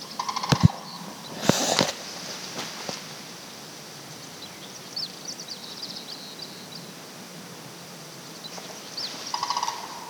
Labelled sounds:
Sandhill Crane (Antigone canadensis)
- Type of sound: call
- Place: Ash Valley - Vagrant Trap, United States
- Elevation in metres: 1600
- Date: 2017-05-12 08:01